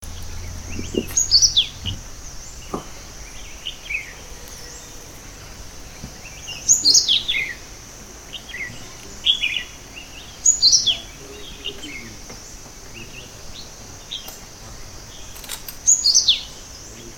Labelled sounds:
Japanese Tit (Parus minor)
- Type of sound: call
- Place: ยอดดอยอ่างขาง : Doi Ang Khang Hill Top (near Tambon Mae Sun), Amphoe Fang, Chang Wat Chiang Mai, Thailand
- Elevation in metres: 1900
- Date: 2024-01-25 08:00